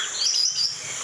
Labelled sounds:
Solitary Sandpiper (Tringa solitaria)
- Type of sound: flight call
- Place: Matiti, French Guiana
- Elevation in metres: 30
- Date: 2023-02-18 09:15